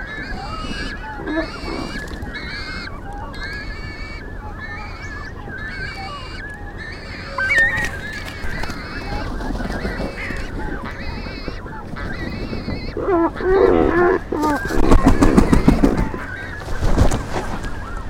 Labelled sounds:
European Shag (Gulosus aristotelis)